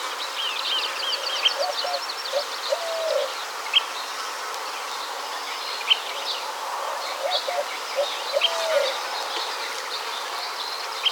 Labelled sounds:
White-winged Dove (Zenaida asiatica)
- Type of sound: song
- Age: adult
- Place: Benson, Cochise County, Arizona, United States
- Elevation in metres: 1500
- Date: 2020-05-16 06:22